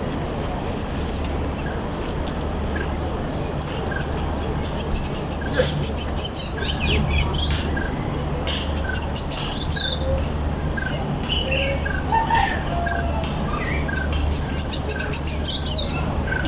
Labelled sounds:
Western Olivaceous Warbler (Iduna opaca)